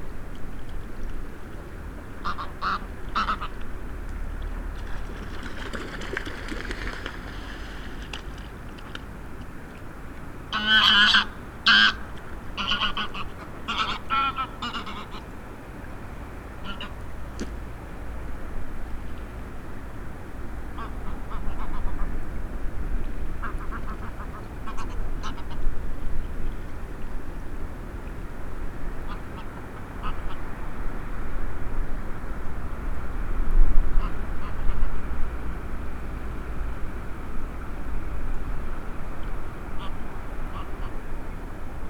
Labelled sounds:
Greylag Goose (Anser anser)